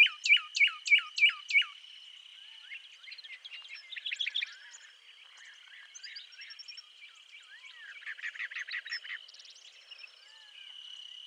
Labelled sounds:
Pyrrhuloxia (Cardinalis sinuatus)
- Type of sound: song